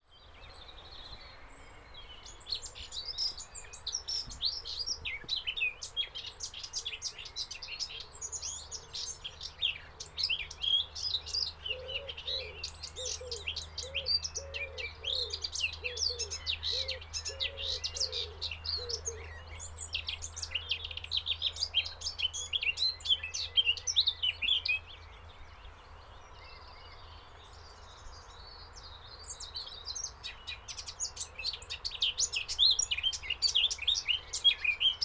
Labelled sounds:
Eurasian Blackcap (Sylvia atricapilla)
- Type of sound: song
- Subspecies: atricapilla
- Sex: male
- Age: adult
- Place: Great Britain (near South Wootton), Norfolk, England, United Kingdom
- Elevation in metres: 30
- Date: 2022-04-30 08:30